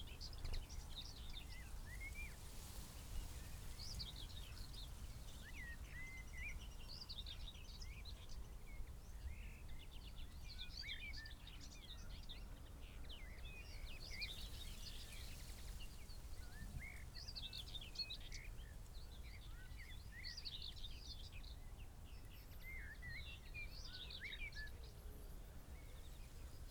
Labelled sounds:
Common Whitethroat (Curruca communis)
- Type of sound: song